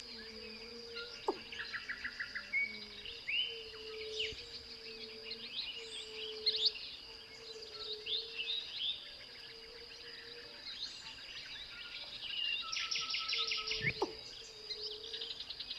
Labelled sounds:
Lesser Roadrunner (Geococcyx velox)
- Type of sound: call